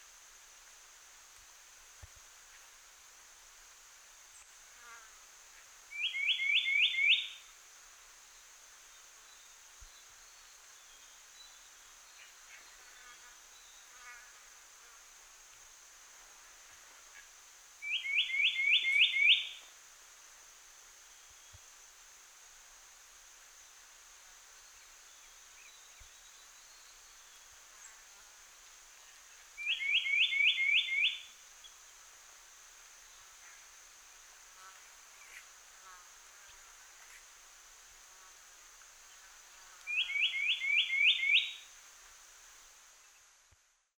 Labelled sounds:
Fraser's Rufous Thrush (Stizorhina fraseri)
- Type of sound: song